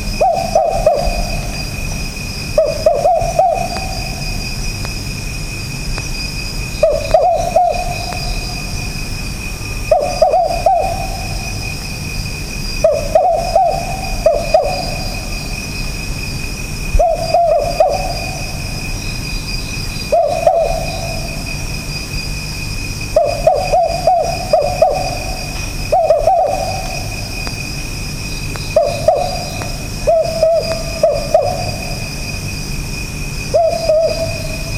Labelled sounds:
Timor Boobook (Ninox fusca)
- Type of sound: song